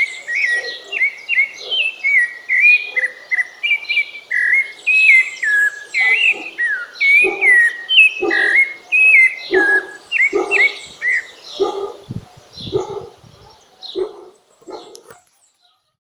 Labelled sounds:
Rufous-bellied Thrush (Turdus rufiventris)
- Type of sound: song